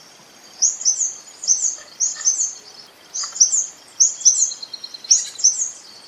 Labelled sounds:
Chestnut-vented Conebill (Conirostrum speciosum)
- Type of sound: song
- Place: Sítio Pau Preto, Potengi-CE, Ceará, Brazil
- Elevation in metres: 550
- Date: 2019-01-05 7:28